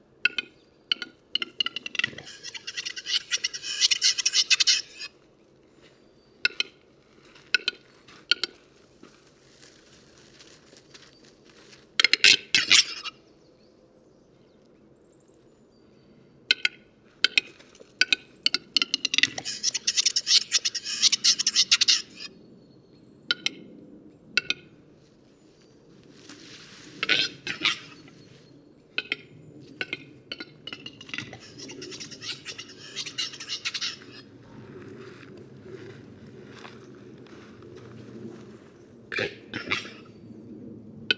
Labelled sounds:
Western Capercaillie (Tetrao urogallus)
- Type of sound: song